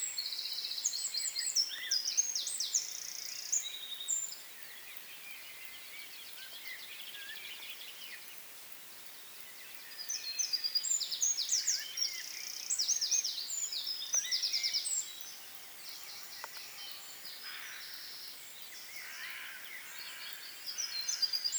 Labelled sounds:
Eurasian Wren (Troglodytes troglodytes)
- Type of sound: song